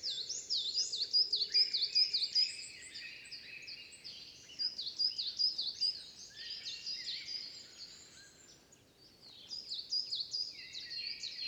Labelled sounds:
Coal Tit (Periparus ater)
- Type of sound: song